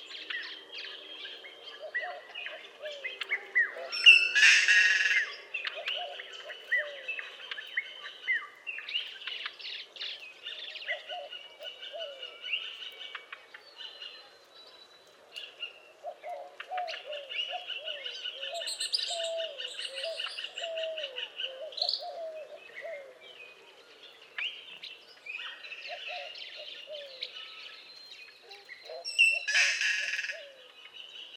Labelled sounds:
Mexican Cacique (Cassiculus melanicterus)
- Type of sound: song